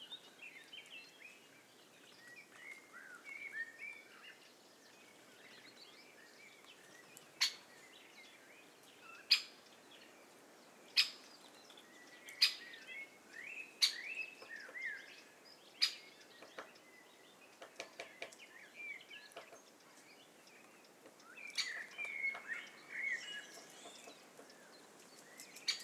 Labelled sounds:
Great Spotted Woodpecker (Dendrocopos major)
- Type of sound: call